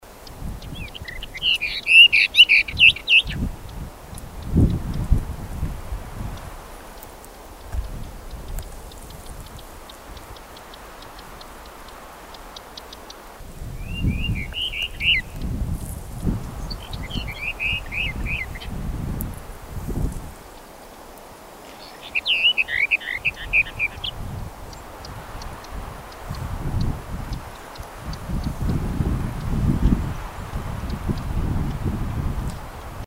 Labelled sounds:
Western Orphean Warbler (Curruca hortensis)
- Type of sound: song
- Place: La Montagne Noir, La Liviniere, France
- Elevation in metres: 200
- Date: 2011-05-11
- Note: Subalpine Warbler 'ticking' in the background. One of three here in the vineyards